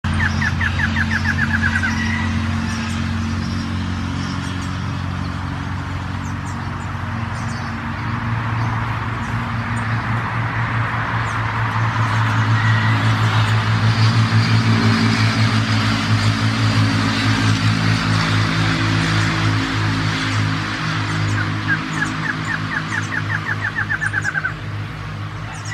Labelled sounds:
Bar-crested Antshrike (Thamnophilus multistriatus)
- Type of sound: song
- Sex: male
- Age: adult
- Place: Los Chancos, San Pedro, Valle del Cauca, Colombia
- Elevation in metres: 980
- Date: 2020-06-14 16:30
- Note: Se realizo registro con el ave oculta y cerca de una carretera principal